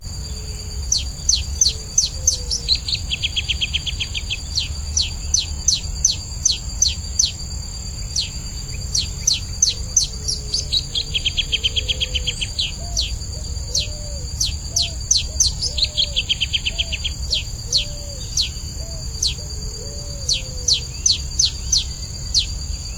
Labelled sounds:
Southern Yellowthroat (Geothlypis velata)
- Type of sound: call
- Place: Arenitas Blancas, Salto, Uruguay
- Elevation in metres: 10
- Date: 2014-08-01 09:30